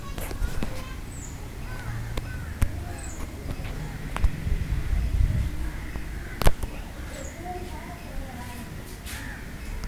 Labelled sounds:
Pale-billed Flowerpecker (Dicaeum erythrorhynchos)
- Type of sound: song
- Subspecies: ceylonense
- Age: adult
- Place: Palaiyoothu, Trincomalee, Eastern Province, Sri Lanka
- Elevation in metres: 20
- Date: 2021-07-31 10:50